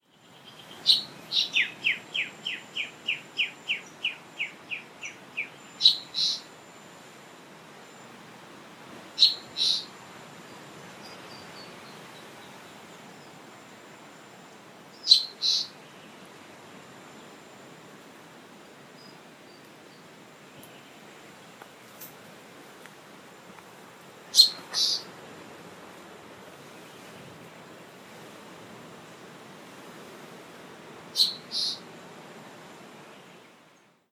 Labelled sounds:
Black-backed Puffback (Dryoscopus cubla)
- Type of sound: call
- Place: Chale Island, Kwale, Kenya
- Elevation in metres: 10
- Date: 2017-07-25 07:15
- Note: Recorded using iPhone 5s, amplification and noise reduction using Audacity